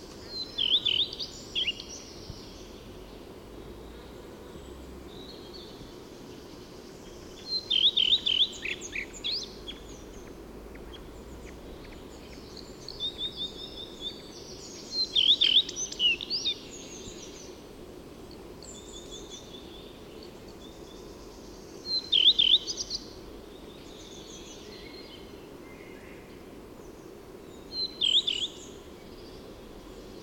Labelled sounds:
Common Redstart (Phoenicurus phoenicurus)
- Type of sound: song